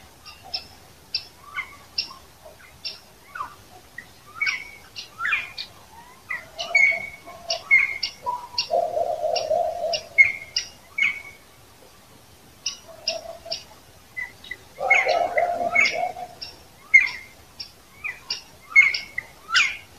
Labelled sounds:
Black Woodpecker (Dryocopus martius)